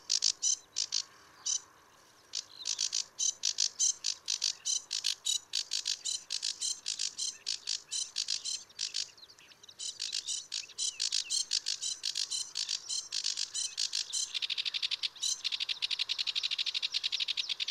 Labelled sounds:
Sedge Warbler (Acrocephalus schoenobaenus)
- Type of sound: song